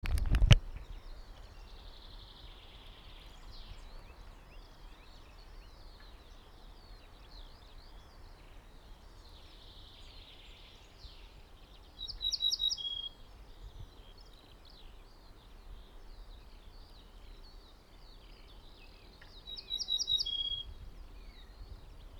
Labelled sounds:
Ortolan Bunting (Emberiza hortulana)
- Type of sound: song
- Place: Gmina Sława (near Łupice), Wschowa County, Lubusz Voivodeship, Poland
- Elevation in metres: 60
- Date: 2019-04-27 11:00